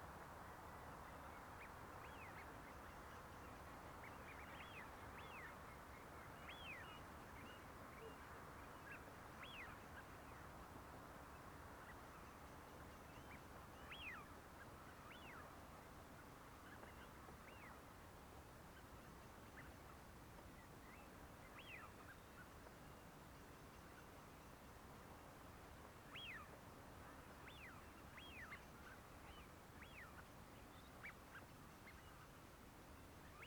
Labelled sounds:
Eurasian Wigeon (Mareca penelope)
- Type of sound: call